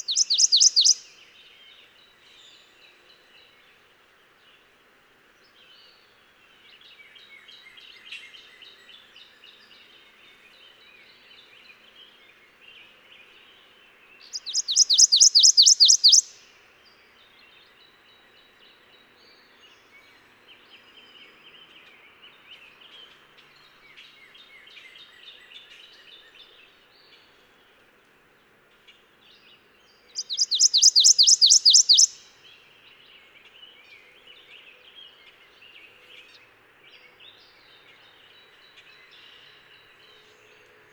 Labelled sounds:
Prothonotary Warbler (Protonotaria citrea)
- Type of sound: song